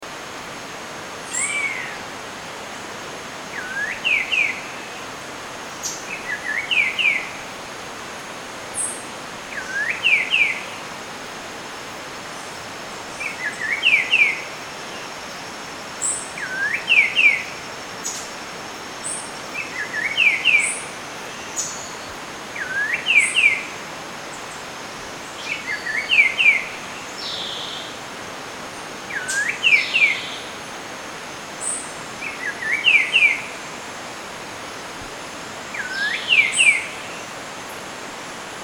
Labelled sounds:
Slate-colored Grosbeak (Saltator grossus)
- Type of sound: song
- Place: agua clara, Buenaventura, Valle del Cauca, Colombia
- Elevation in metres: 150
- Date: 2017-08-31 08:00